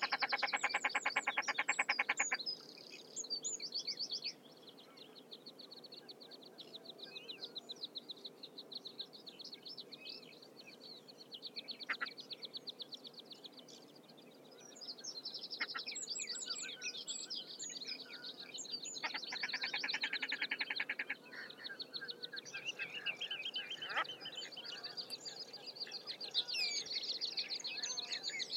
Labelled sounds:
Common Shelduck (Tadorna tadorna)